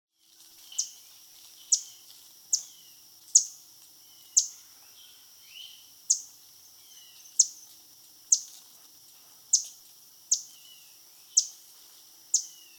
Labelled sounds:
American Redstart (Setophaga ruticilla)
- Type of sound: call
- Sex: male
- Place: Bear Lake trail, Everglades National Park, Florida, United States
- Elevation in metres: 0
- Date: 2014-02-07 09:23